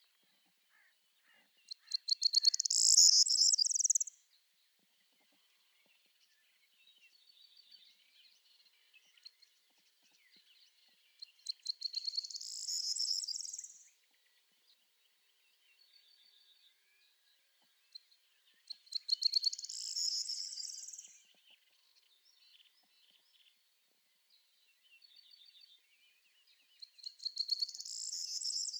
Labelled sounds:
Corn Bunting (Emberiza calandra)
- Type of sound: song
- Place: Puimoisson, Alpes-de-Haute-Provence, Provence-Alpes-Côte d'Azur, France
- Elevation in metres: 650
- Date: 2018-06-17 06:30